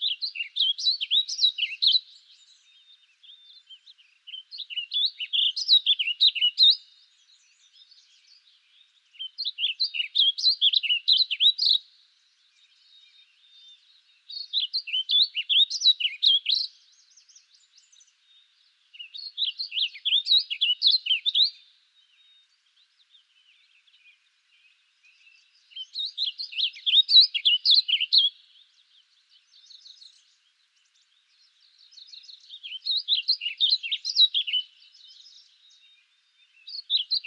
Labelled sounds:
Warbling Vireo (Vireo gilvus)
- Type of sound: song